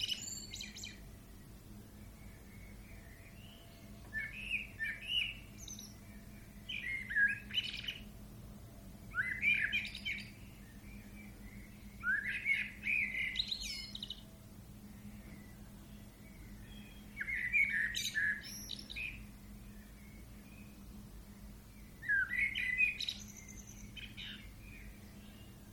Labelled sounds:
Common Blackbird (Turdus merula)
- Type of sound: song